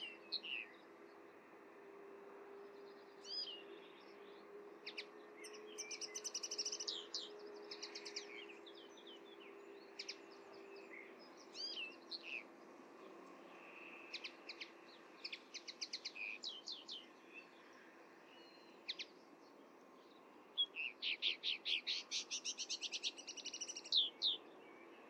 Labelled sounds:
Common Linnet (Linaria cannabina)
- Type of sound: song